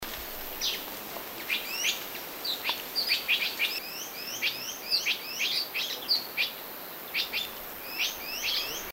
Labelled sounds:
White-tailed Nuthatch (Sitta himalayensis)
- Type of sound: call
- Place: Yongkola, Bhutan
- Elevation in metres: 1600
- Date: 2012-11-17 10:30